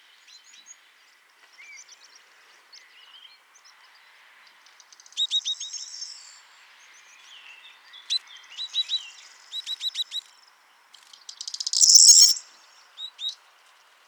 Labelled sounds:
Great Tit (Parus major)
- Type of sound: flight call
- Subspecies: corsus
- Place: Rogliano, Haute-Corse, Corse, France
- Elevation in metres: 0
- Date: 2019-04-13 07:00